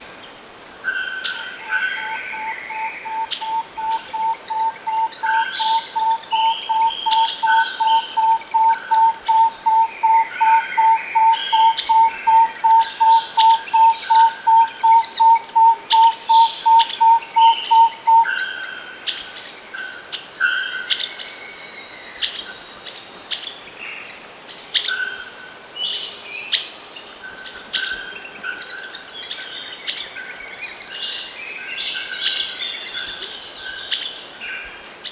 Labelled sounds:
Spotted Bamboowren (Psilorhamphus guttatus)
- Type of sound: song
- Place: Juquitiba, Juquitiba, São Paulo, Brazil
- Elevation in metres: 700
- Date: 2019-10-11 08:00